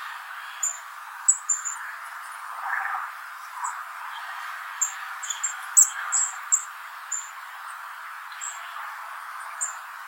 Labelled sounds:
Long-tailed Tit (Aegithalos caudatus)
- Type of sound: call